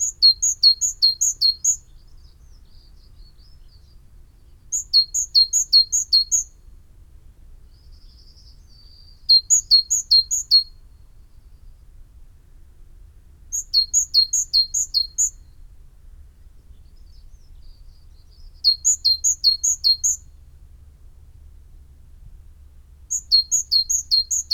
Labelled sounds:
Great Tit (Parus major)
- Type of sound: song